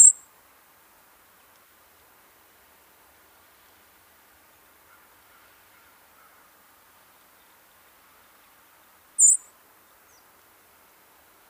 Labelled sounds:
White-throated Sparrow (Zonotrichia albicollis)